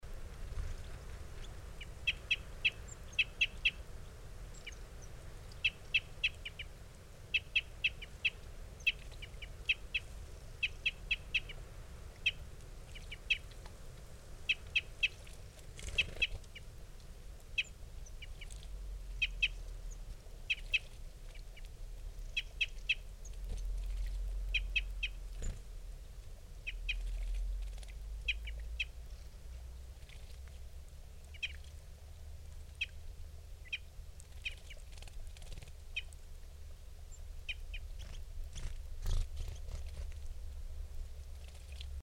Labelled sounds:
Red Crossbill (Loxia curvirostra)
- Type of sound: call
- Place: Sierra de Segura (near Don Domingo), Jaén, Andalucía, Spain
- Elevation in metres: 1700
- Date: 2021-11-06